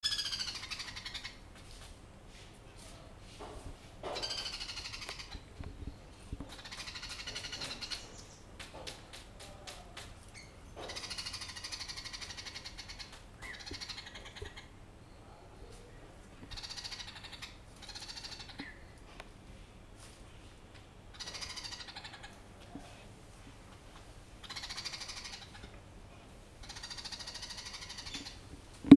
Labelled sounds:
White-naped Woodpecker (Chrysocolaptes festivus)
- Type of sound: begging call, drumming
- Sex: male
- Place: Singinawa Jungle Lodge, Balaghat district, Madhya Pradesh, India
- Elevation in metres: 550
- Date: 2019-03-07 11:30
- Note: A juvenile/immature male was begging for food from a female (presumably mother) woodpecker. The female can be heard pecking at the wood in search of insects in the background. A few minutes before this recording was done, the female excavated a large cricket (insect) and fed to the young male. The pair was joined by another young male moments after this recording was done. Young males were identified using their orange-coloured crown